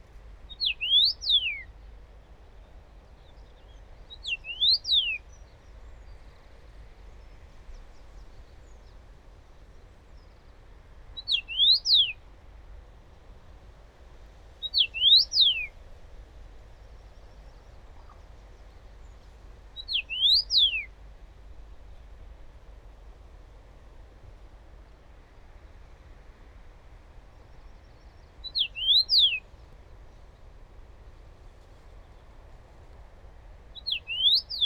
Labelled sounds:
Common Rosefinch (Carpodacus erythrinus)
- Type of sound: song